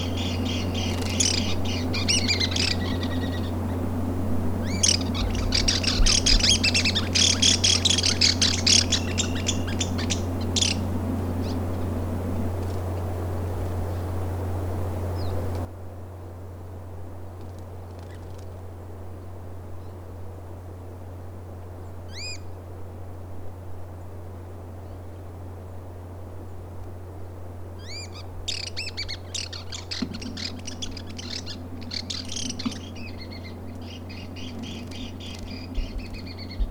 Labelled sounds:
Ash-breasted Tit-Tyrant (Anairetes alpinus)
- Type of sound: song
- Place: Bolivia
- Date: 2006-10-08